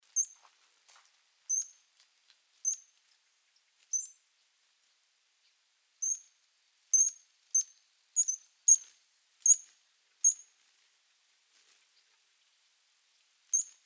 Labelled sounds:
Blue-throated Mountaingem (Lampornis clemenciae)
- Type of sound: call
- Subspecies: bessophilus
- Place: Portal, Arizona, United States
- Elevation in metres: 1400
- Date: 2012-09-05 05:39
- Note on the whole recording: two birds at a feeder